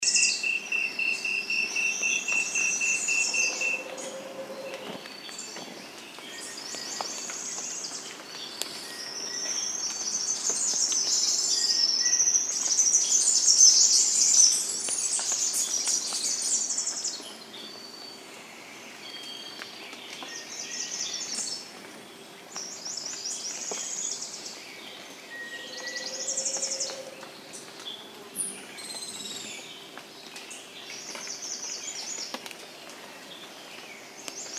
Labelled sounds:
Scaled Antpitta (Grallaria guatimalensis)
- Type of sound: song
- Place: Septimo Paraiso, Mindo, Pichincha, Ecuador
- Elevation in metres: 1400
- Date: 2014-12-25 06:00
- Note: The bird was calling early morning. The loudest call initially is a frog I think. Then there is Rufous-breasted Antthrush (which sounds like Bob white) and a warbler species